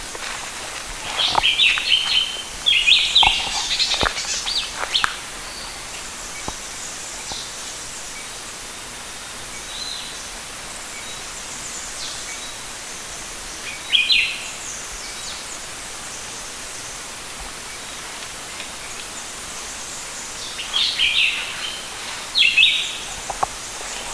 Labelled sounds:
Black-whiskered Vireo (Vireo altiloquus)
- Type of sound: song
- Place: Quilesse Forest Reserve, west of Micoud, St. Lucia, St Lucia
- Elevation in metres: 270
- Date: 1994-04-25
- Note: Three birds interacting